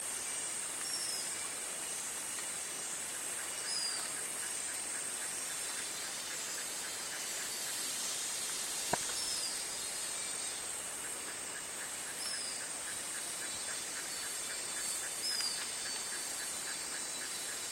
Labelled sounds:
Cinnamon Neopipo (Neopipo cinnamomea)
- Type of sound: call
- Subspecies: cinnamomea
- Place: Tipishca, Sucumbios, Ecuador
- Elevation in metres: 280
- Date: 2014-12-10 08:00